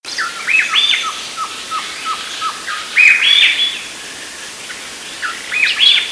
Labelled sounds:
Yellow-throated Greenbul (Arizelocichla chlorigula)
- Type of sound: song
- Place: Chervemba-area_unspecified_meters, Ndundulu Forest, Udzungwa Mts, Tanzania
- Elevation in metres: 2130
- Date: 1991-09-06 06:38
- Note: Bar-tailed trogon call/song at 0:00.75 and ends around 3 sec